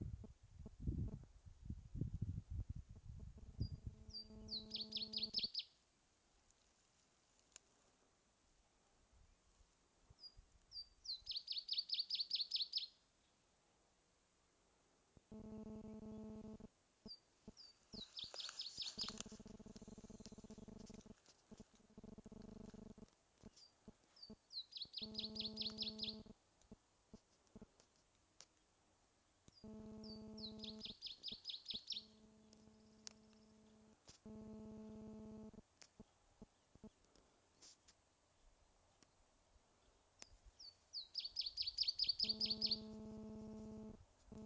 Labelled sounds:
Barratt's Warbler (Bradypterus barratti)
- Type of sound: call